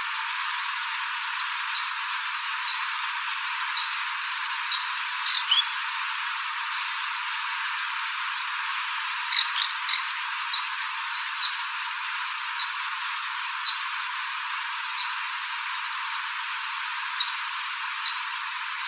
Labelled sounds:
Crested Ant Tanager (Habia cristata)
- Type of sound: song